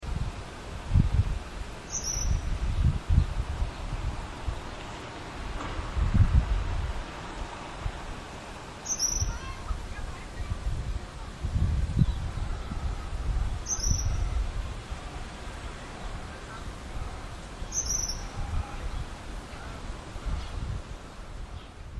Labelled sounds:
Tropical Kingbird (Tyrannus melancholicus)
- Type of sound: song
- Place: Rio Grande, Rio Grande do Sul, Brazil
- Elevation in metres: 6
- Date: 2010-04-22 17:30
- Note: In garden in urban area; 12 days later than previous date for leaving state